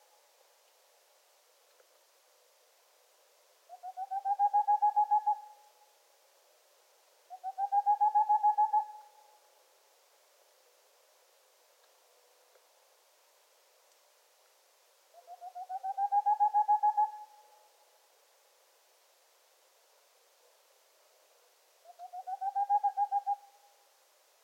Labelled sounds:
Boreal Owl (Aegolius funereus)
- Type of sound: song